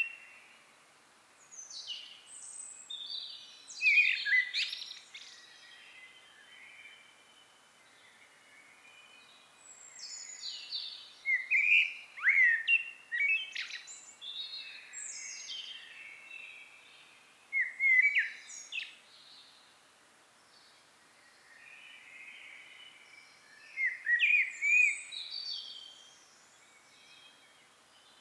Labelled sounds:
Common Blackbird (Turdus merula)
- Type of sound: song